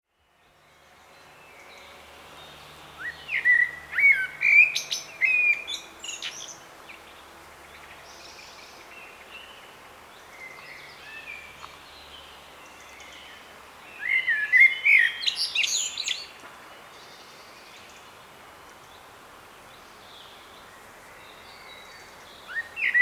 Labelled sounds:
Common Blackbird (Turdus merula)
- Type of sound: song
- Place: Naturpark Stromberg-Heuchelberg, Baden-Württemberg, Germany
- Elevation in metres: 360
- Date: 2015-06-19